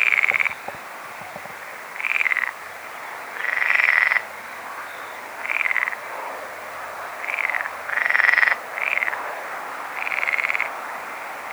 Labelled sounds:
Iberian Green Frog (Pelophylax perezi)
- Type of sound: advertisement call